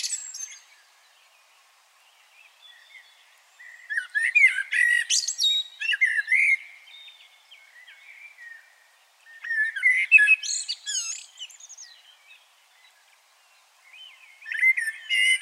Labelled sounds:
Common Blackbird (Turdus merula)
- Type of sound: song